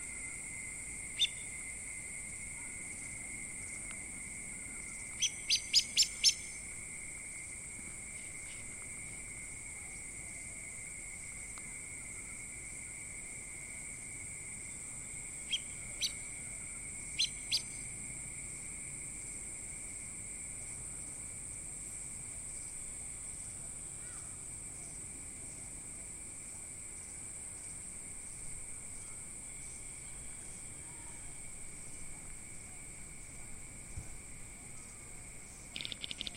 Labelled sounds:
Raja Shelduck (Radjah radjah)
- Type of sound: call
- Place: Daintree, Douglas Shire, Queensland, Australia
- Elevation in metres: 20
- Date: 2020-03-04 20:00
- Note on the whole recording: Amplification applied. The birds were on a lawn next to the street